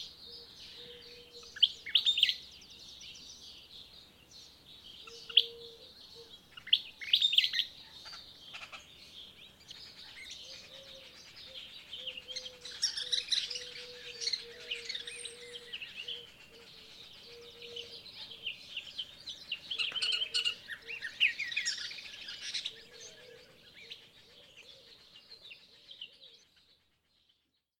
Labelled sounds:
Bullock's Oriole (Icterus bullockii)
- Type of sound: call, song
- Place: 4 Bar Ranch, Portal Arizona, United States
- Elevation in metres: 1300
- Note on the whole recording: Edited from a soundscape at this location. Chiricahua desert ranch homestead. Some segments removed for better clarity of target sounds